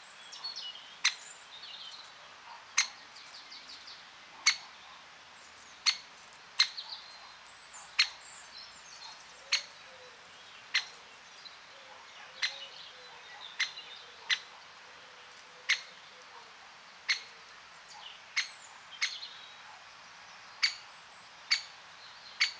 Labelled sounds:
Great Spotted Woodpecker (Dendrocopos major)
- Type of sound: call